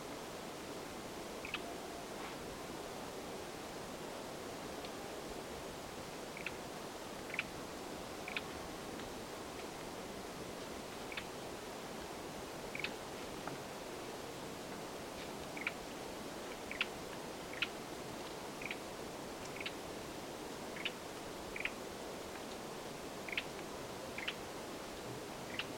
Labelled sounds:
Grey-breasted Wood Wren (Henicorhina leucophrys)
- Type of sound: call